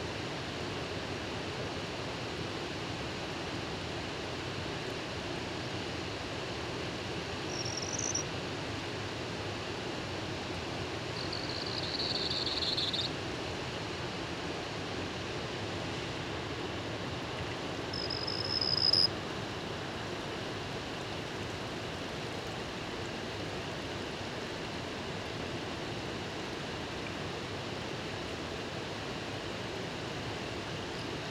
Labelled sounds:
Plumbeous Water Redstart (Phoenicurus fuliginosus)
- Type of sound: song